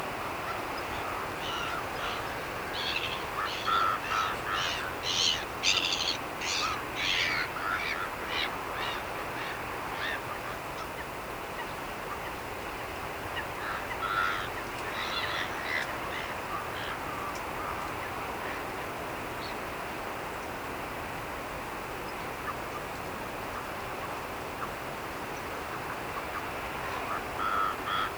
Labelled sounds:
Slender-billed Gull (Chroicocephalus genei)
- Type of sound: call, song
- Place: Arrondissement d'Arles (near Arles), Bouches-du-Rhone, Provence-Alpes-Côte d'Azur, France
- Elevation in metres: 0
- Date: 2022-04-07 06:00